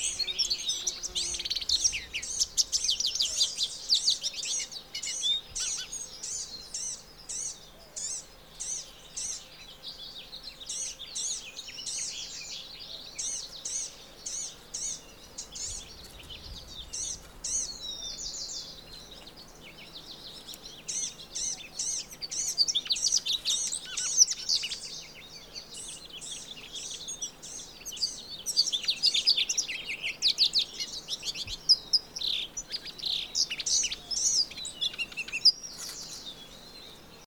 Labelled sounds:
Lawrence's Goldfinch (Spinus lawrencei)
- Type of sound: song